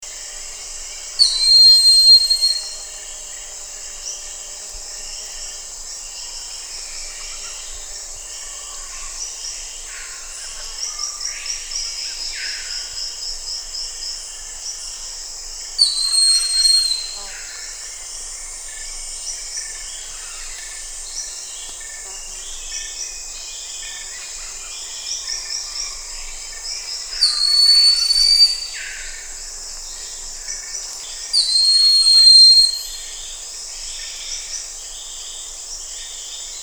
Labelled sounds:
Broad-winged Hawk (Buteo platypterus)
- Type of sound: song
- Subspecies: platypterus
- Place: Porto Velho, Rondônia, Brazil
- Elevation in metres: 110
- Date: 2012-11-09 08:00